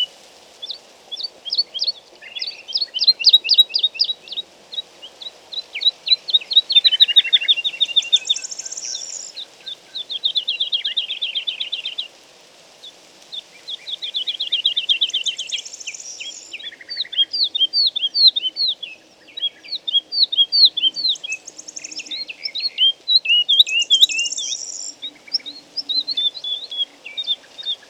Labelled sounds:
Woodlark (Lullula arborea)
- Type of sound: song